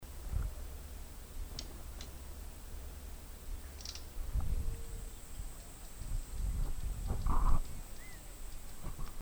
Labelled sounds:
Green Kingfisher (Chloroceryle americana)
- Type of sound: call
- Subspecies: mathewsii
- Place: Arroyo Pajaro Blanco (desembocadura), Alejandra, San Javier, Santa Fe, Argentina
- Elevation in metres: 70
- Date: 2010-03-27